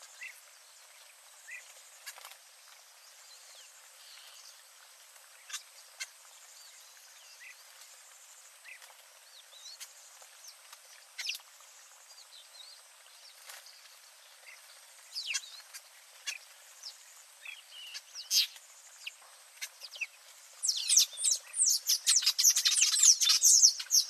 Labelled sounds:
Black-headed Weaver (Ploceus melanocephalus)